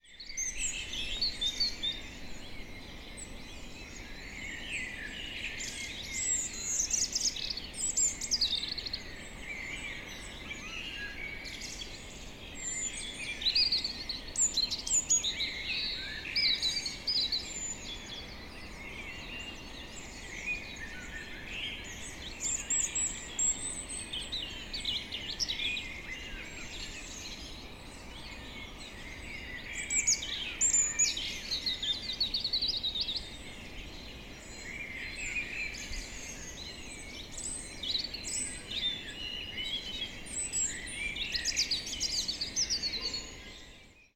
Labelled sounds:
European Robin (Erithacus rubecula)
- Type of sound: song
- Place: Vartiokylänlahti, Helsinki, Uusimaa, Finland
- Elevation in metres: 10
- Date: 2019-04-23 05:00